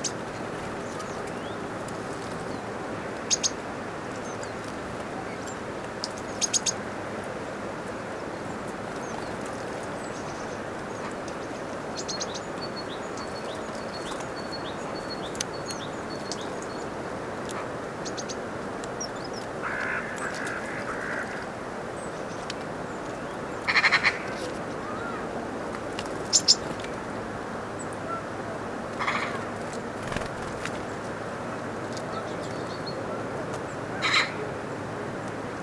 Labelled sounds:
Eurasian Blue Tit (Cyanistes caeruleus)
- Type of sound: call